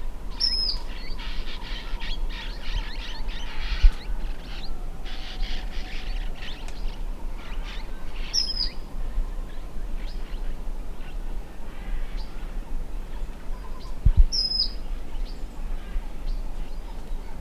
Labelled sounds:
Ochre-lored Flatbill (Tolmomyias flaviventris)
- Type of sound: call